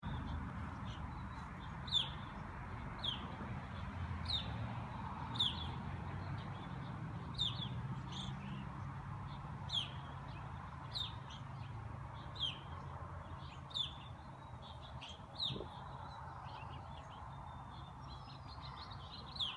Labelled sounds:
Evening Grosbeak (Hesperiphona vespertina)
- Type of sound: flight call
- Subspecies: brooksi
- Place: Sycamore Ln & Antelope (SB) (near Davis), Yolo County, California, United States
- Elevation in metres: 10
- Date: 2016-02-06 09:00